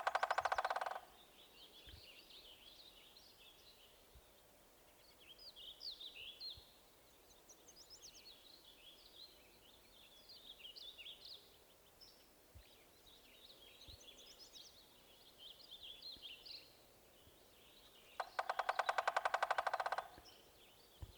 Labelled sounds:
American Three-toed Woodpecker (Picoides dorsalis)
- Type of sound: drumming